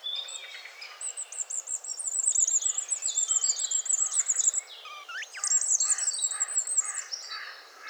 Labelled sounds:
Common Firecrest (Regulus ignicapilla)
- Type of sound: song, subsong
- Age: adult
- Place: La Bruyère (near Feuguerolles-Bully), Calvados, Normandy, France
- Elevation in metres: 10
- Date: 2024-02-01 17:27